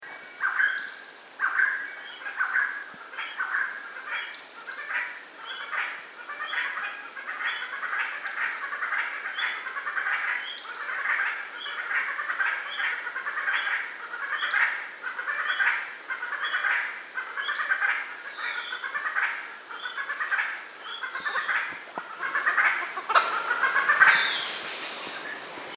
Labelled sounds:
Red Spurfowl (Galloperdix spadicea)
- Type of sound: call
- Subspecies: spadicea
- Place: Melghat Tiger Reserve, Maharashtra, India
- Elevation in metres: 650
- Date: 2016-01-29 06:44